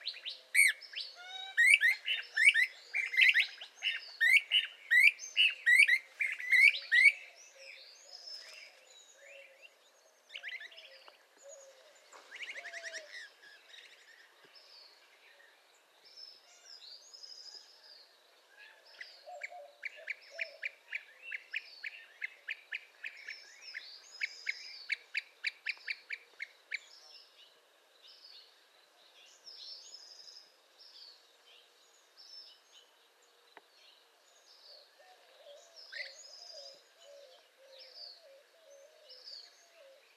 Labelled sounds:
Brown-crested Flycatcher (Myiarchus tyrannulus)